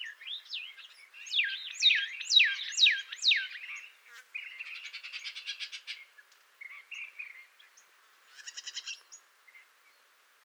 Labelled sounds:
Northern Cardinal (Cardinalis cardinalis)